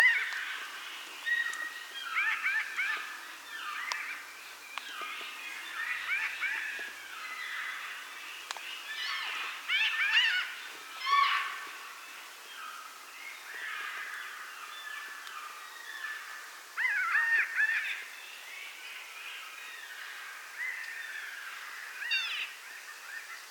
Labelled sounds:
Pinyon Jay (Gymnorhinus cyanocephalus)
- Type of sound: call
- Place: Kaibab National Forest, Coconino County, Arizona, United States
- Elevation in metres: 2200
- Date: 2020-07-18 13:22